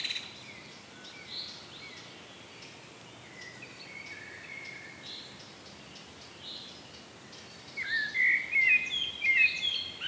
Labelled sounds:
Common Blackbird (Turdus merula)
- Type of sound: song